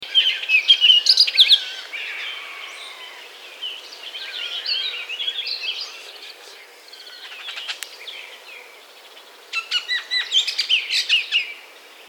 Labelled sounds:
Baltimore Oriole (Icterus galbula)
- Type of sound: song
- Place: Duck Creek SWA, Logan Co., Colorado, United States
- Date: 2007-05-25 10:20
- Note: Song from a Baltimore x Bullock's Oriole; plumage-wise it was closer to Baltimore, first song strophe more like Baltimore, second more like Bullock's